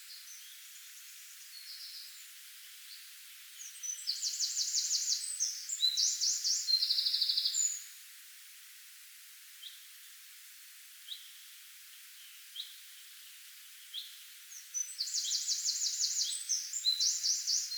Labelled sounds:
Eurasian Wren (Troglodytes troglodytes)
- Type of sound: song